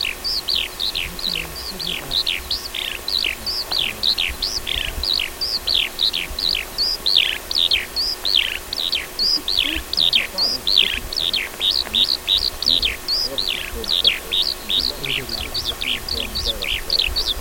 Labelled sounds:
Oriental Skylark (Alauda gulgula)
- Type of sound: song